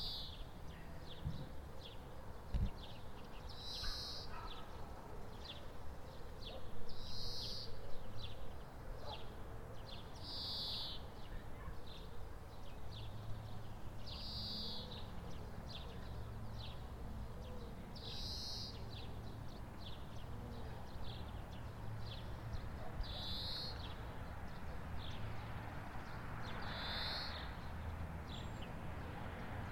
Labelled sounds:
European Greenfinch (Chloris chloris)
- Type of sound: song